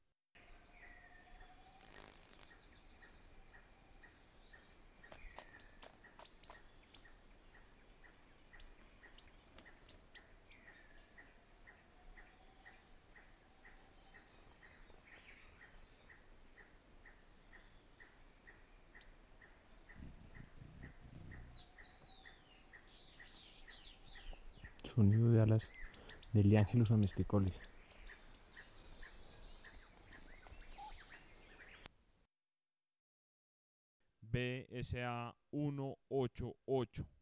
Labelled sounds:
White-throated Toucanet (Aulacorhynchus albivitta)
- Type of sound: song
- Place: SFF Iguaque, Chiquiza, Boyacá, Colombia
- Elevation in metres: 3000
- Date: 1997-05-01